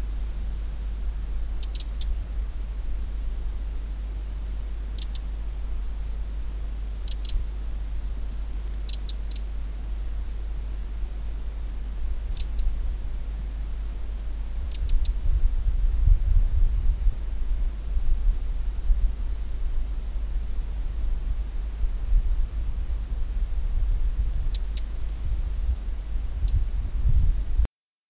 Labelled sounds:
Eurasian Wren (Troglodytes troglodytes)
- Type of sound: alarm call